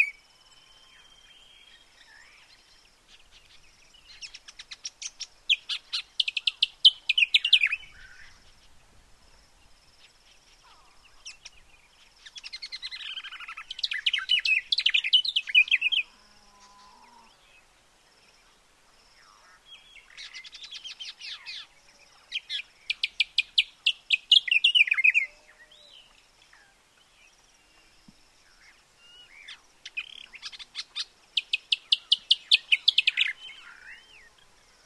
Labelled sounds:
Moustached Grass Warbler (Melocichla mentalis)
- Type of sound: song